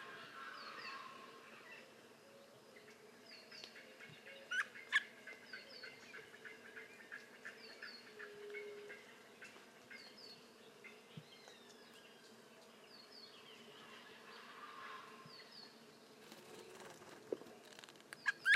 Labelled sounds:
Nutting's Flycatcher (Myiarchus nuttingi)
- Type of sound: call